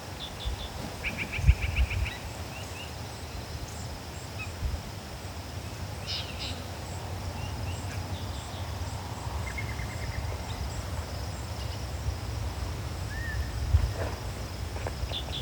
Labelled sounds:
Yellow-breasted Chat (Icteria virens)
- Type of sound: song